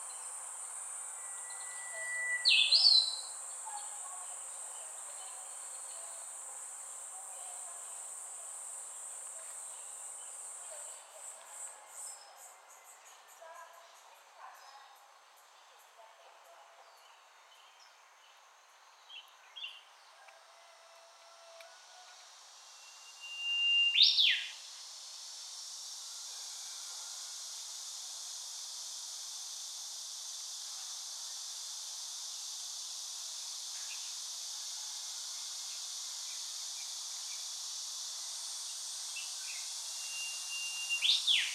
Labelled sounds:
Brown-flanked Bush Warbler (Horornis fortipes)
- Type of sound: song